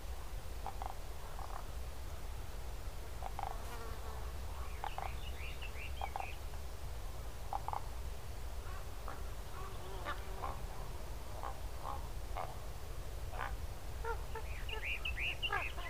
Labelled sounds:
Northern Raven (Corvus corax)
- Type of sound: song